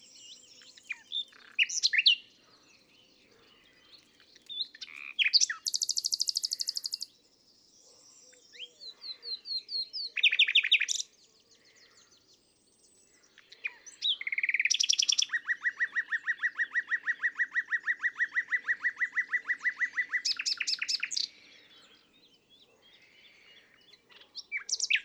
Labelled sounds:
Common Nightingale (Luscinia megarhynchos)
- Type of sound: song
- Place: Arrondissement de Prades (near Arboussols), Pyrénées-Orientales, Occitanie, Marcevol, France
- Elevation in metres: 600
- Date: 2022-05-09 07:20